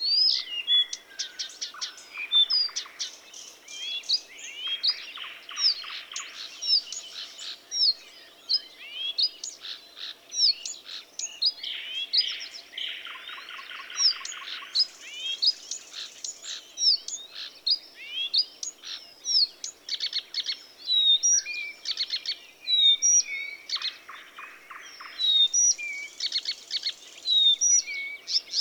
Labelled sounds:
Blyth's Reed Warbler (Acrocephalus dumetorum)